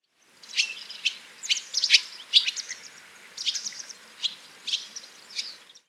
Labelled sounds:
Barn Swallow (Hirundo rustica)
- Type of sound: flight call
- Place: Benahavís, Málaga, Andalucía, Spain
- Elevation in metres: 160
- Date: 2016-03-09 09:00